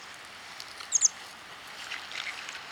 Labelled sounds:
Buff-bellied Pipit (Anthus rubescens)
- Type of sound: flight call
- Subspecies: rubescens
- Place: Arrondissement de Quimper (near Île-de-Sein), Finistère, Bretagne, France
- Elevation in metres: 10
- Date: 2023-10-02 09:30